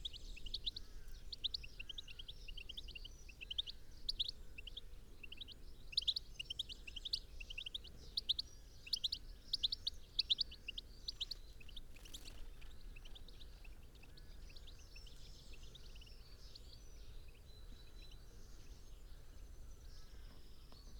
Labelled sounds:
European Goldfinch (Carduelis carduelis)
- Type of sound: call, flight call
- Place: Ryedale District (near West Heslerton), North Yorkshire, England, United Kingdom
- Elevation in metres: 170
- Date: 2016-04-04 06:11
- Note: Goldfinch calls ... not filtered ... parabolic ... background noise